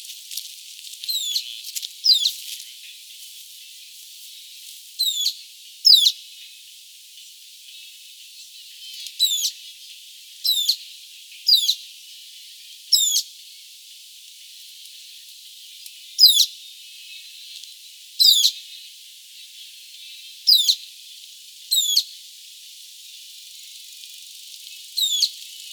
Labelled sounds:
Social Flycatcher (Myiozetetes similis)
- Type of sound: call
- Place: Rio Mayo, Navojoa, Sonora, Mexico
- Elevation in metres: 40
- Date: 2015-12-16 16:30
- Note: High pass filter (3000Hz, 48dB rolloff). Amplified (27.6dB). 2+ separate individuals calling from low down at edge of pond